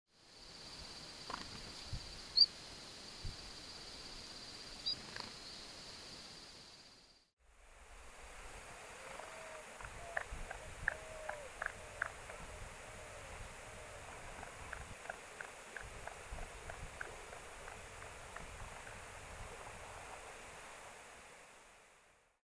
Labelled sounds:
Strange-tailed Tyrant (Alectrurus risora)
- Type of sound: call, call (female) and wings batter in display
- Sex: female
- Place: Reserva El Bagual, Formosa, Argentina
- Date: 2008-06-01
- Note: First, short whistles and wings batter from a female, second, wings batter of a male in display